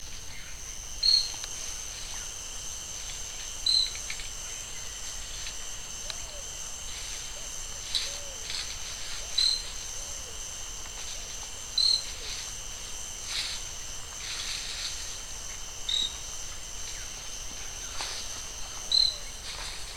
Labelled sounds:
Short-tailed Pygmy Tyrant (Myiornis ecaudatus)